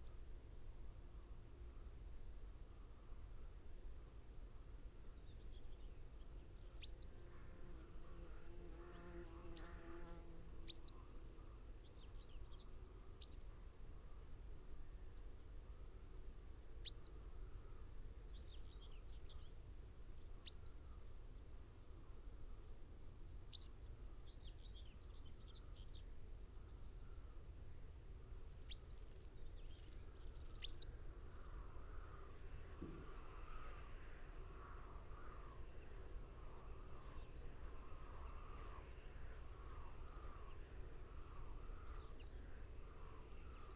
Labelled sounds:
Western Yellow Wagtail (Motacilla flava)